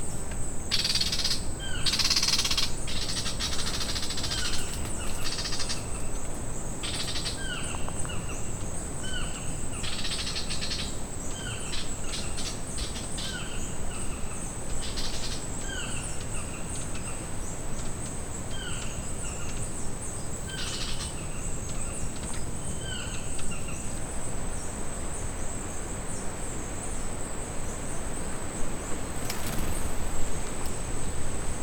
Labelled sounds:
Bay Wren (Cantorchilus nigricapillus)